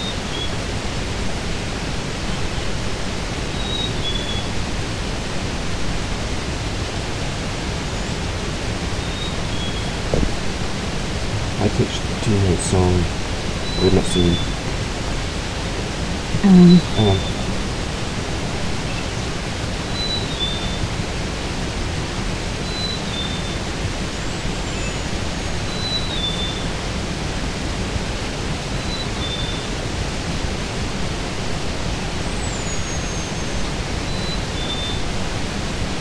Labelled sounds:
Slaty-backed Nightingale-Thrush (Catharus fuscater)
- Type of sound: song